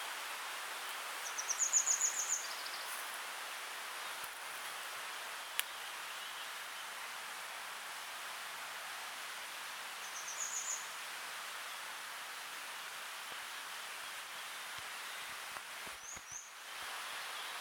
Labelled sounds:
Grey Wagtail (Motacilla cinerea)
- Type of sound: song
- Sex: male
- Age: adult
- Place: Ornolac-Ussat-les-Bains, Ariège, Occitanie, France
- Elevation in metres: 850
- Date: 2020-05-08 13:00